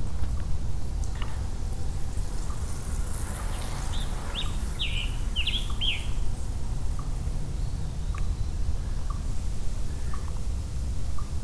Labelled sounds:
Scarlet Tanager (Piranga olivacea)
- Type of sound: song